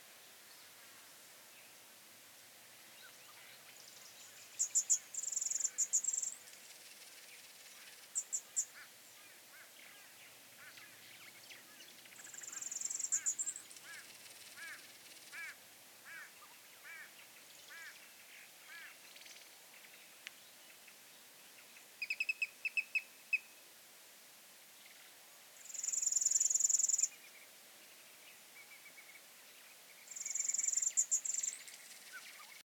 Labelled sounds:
Fire-fronted Bishop (Euplectes diadematus)
- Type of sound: song